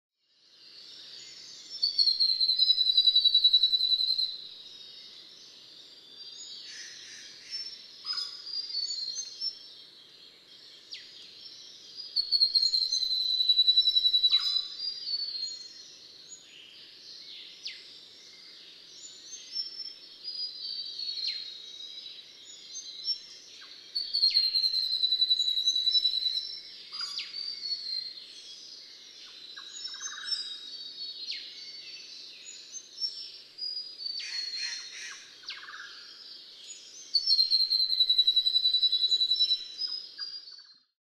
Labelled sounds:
Grey-throated Babbler (Stachyris nigriceps)
- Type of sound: song
- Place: Mount Kinabalu lower slopes, Sabah, Borneo, Malaysia
- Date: 2017-02-03 06:15